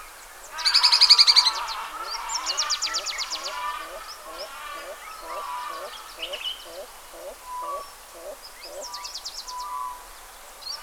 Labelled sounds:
Abyssinian Woodpecker (Dendropicos abyssinicus)
- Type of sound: song